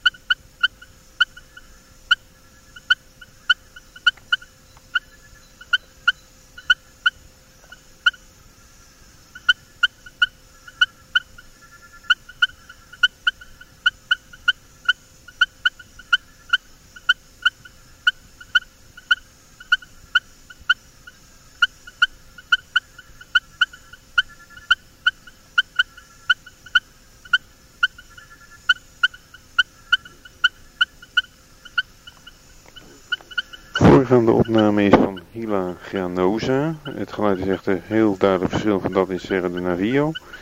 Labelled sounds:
Boana cinerascens